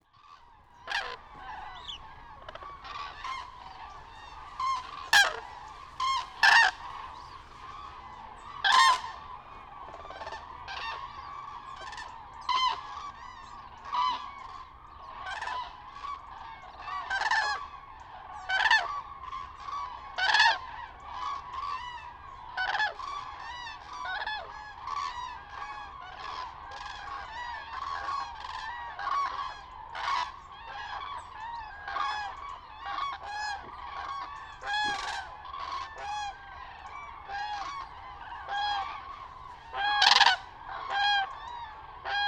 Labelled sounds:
Common Crane (Grus grus)
- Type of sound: call, flight call
- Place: Vega de Toledo (near La Puebla de Montalbán), Toledo, Castile-La Mancha, Spain
- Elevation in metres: 420
- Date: 2023-11-23 12:00
- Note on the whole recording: Cranes fly to the feeder